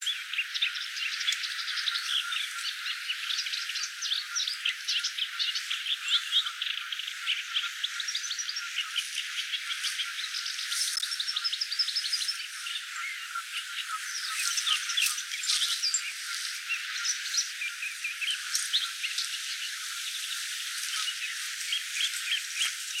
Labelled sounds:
Moustached Warbler (Acrocephalus melanopogon)
- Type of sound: song
- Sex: male
- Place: Werkendam, Werkendam, Noord-Brabant, Netherlands
- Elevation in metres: 0
- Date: 2017-03-21 10:25
- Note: Bird seen by a few dutch birders, but heard by many; reviewed and accepted by the Dutch rare birds review committee (CDNA)